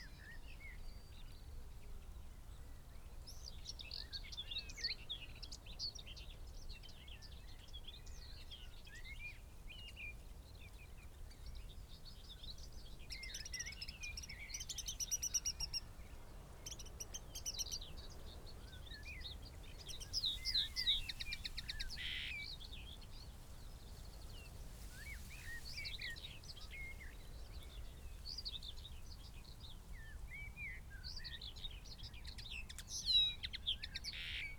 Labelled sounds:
Common Whitethroat (Curruca communis)
- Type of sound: song